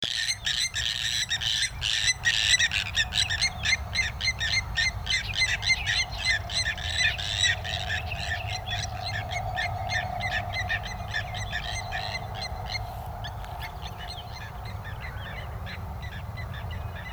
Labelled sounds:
Blacksmith Lapwing (Vanellus armatus)
- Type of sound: call, flight call
- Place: Seven Dams Conservancy, Bloemfontein, Free State, South Africa
- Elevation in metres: 1400
- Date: 2018-05-26 08:30